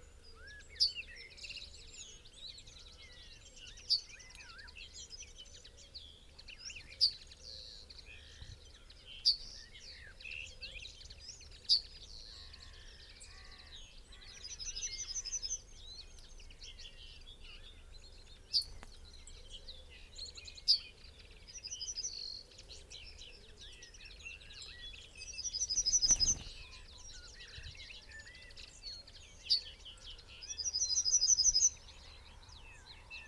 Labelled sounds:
Yellowhammer (Emberiza citrinella)
- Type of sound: song